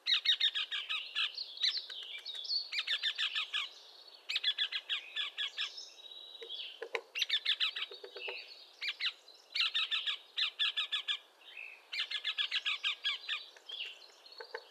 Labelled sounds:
Hairy Woodpecker (Leuconotopicus villosus)
- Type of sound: alarm call